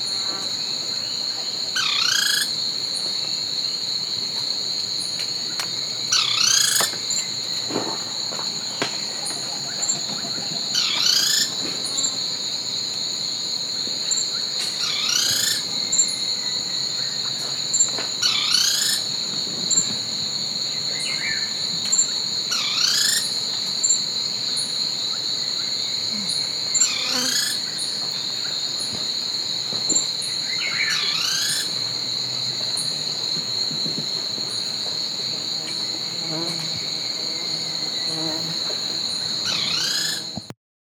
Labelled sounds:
Rufous-breasted Wren (Pheugopedius rutilus)
- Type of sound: call